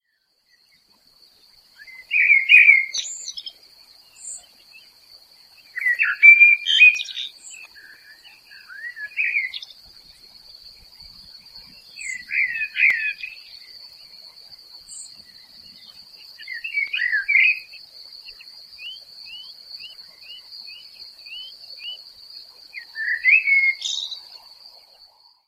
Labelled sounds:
Common Blackbird (Turdus merula)
- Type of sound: song
- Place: Le Sappey, France
- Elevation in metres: 1000
- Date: 2011-05-07 21:00